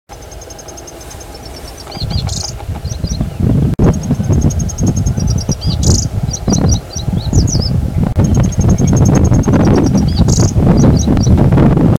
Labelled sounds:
Broad-tailed Grassbird (Schoenicola platyurus)
- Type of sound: call
- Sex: male
- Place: Pune, Pune, Maharashtra, India
- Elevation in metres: 1300
- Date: 2014-06-28 11:00
- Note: Broad-tailed Grassbird is vulnerable species and less studied. Presence is observed in maharashtra. More study necessary